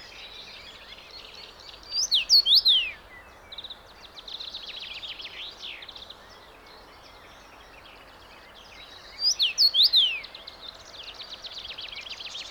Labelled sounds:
Common Rosefinch (Carpodacus erythrinus)
- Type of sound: song